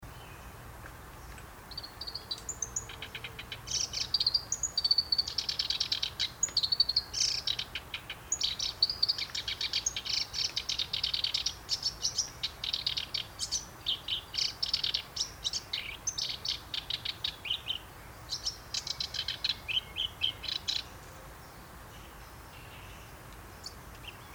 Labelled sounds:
Black-browed Reed Warbler (Acrocephalus bistrigiceps)
- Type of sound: call, song
- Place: Beijing, Yuanmingyuan Park, China
- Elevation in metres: 50
- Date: 2022-05-24 08:30
- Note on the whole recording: Zoom H5+NTG5